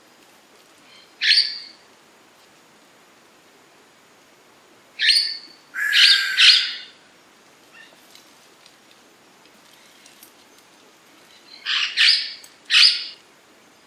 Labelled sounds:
Blue-headed Parrot (Pionus menstruus)
- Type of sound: call, song
- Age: adult
- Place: Taquaral de Goiás, Taquaral de Goiás, Goiás, Brazil
- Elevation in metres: 750
- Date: 2022-05-26 16:51